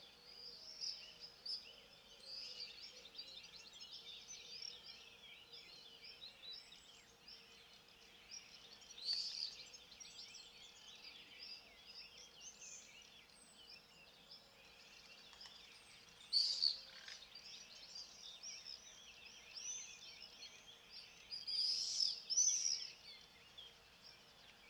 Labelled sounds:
Common Swift (Apus apus)
- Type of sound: flight call